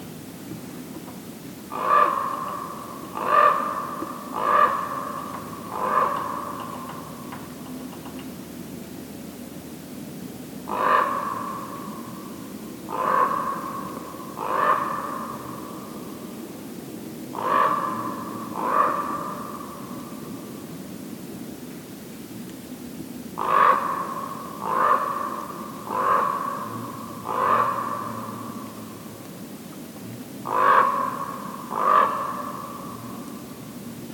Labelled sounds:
Northern Raven (Corvus corax)
- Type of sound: call
- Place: Ithiel Gordon Road, Mount Vernon, Kennebec County, Maine, United States
- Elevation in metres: 150
- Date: 2021-01-01 11:15